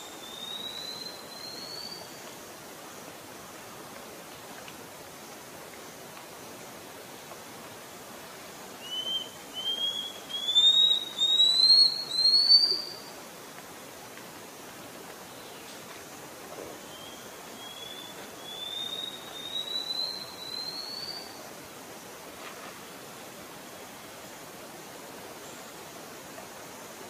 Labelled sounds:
Black-fronted Piping Guan (Pipile jacutinga)
- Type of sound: song